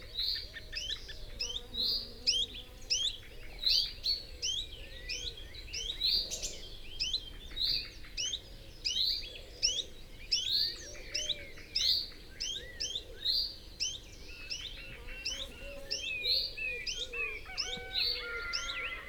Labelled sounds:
Common Chiffchaff (Phylloscopus collybita)
- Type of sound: call